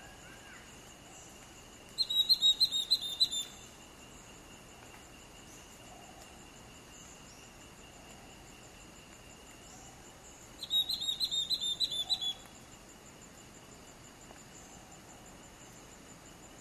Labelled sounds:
Ferruginous-backed Antbird (Myrmoderus ferrugineus)
- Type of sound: song